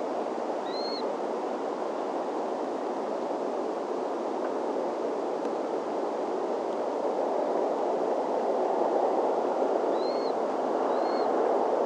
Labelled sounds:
Little Grebe (Tachybaptus ruficollis)
- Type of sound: nocturnal flight call
- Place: 浙江, China
- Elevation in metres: 5
- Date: 2024-03-09 20:46
- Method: in net